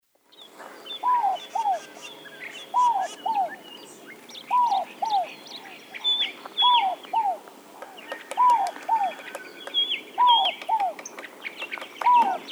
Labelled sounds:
Inca Dove (Columbina inca)
- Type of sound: call, song
- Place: Edinburg, Hidalgo, Texas, United States
- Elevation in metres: 20
- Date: 2017-04-27 08:30
- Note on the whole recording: Natural song from a bird (different from those in XC368476) between 1-2m up in open Prosopis-dominated woodland